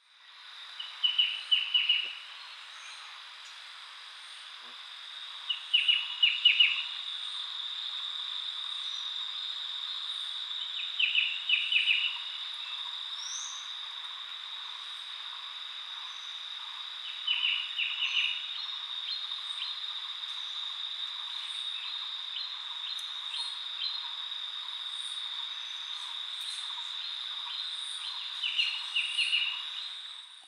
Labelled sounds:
Blyth's Shrike-babbler (Pteruthius aeralatus)
- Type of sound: song
- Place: Nam Kat Yorla Pa (waterfall road), Oudomxay, Laos
- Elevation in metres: 1000
- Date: 2023-04-01 09:00
- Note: Not seen vocalising, but one was seen feeding in canopy shortly after this recording was made